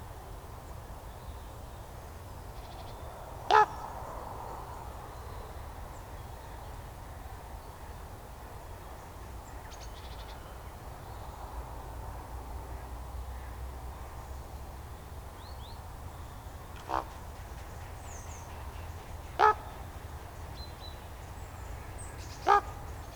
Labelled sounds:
Northern Raven (Corvus corax)
- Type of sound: call
- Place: Eastnor, Herefordshire, England, United Kingdom
- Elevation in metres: 220
- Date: 2019-01-06 08:45